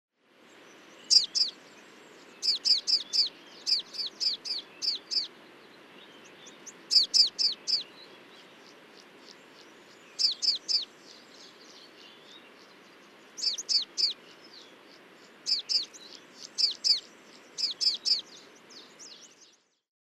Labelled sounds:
Orange-breasted Sunbird (Anthobaphes violacea)
- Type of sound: call
- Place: Rooi Els, Western Cape, South Africa
- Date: 2017-09-26 07:00